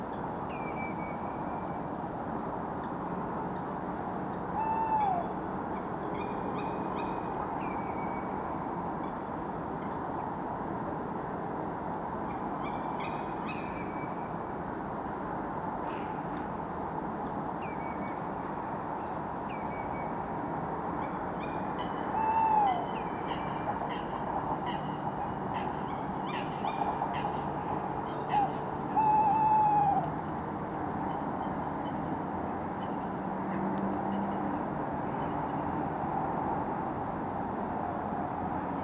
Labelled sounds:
Tawny Owl (Strix aluco)
- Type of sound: flight call, nocturnal flight call
- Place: Saclay, Essonne, Île-de-France, France
- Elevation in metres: 150
- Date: 2018-04-06 01:00